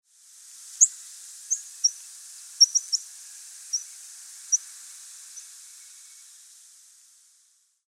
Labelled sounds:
Yellow-bridled Finch (Melanodera xanthogramma)
- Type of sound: song
- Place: PN Nacional Villarrica, IX Region, Chile
- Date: 2003-02-28